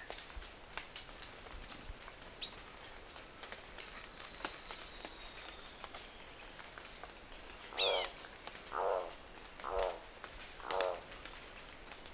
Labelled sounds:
Bay-headed Tanager (Tangara gyrola)
- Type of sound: call